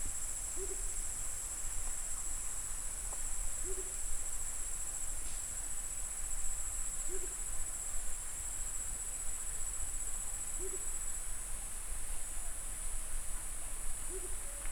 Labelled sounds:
Rufous Motmot (Baryphthengus martii)
- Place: Buenaventura, Valle del Cauca, Colombia
- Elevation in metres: 90
- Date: 2022-12-29 09:30